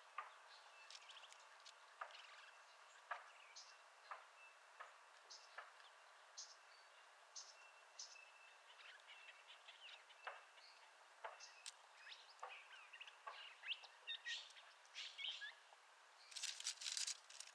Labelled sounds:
Curve-billed Thrasher (Toxostoma curvirostre)
- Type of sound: song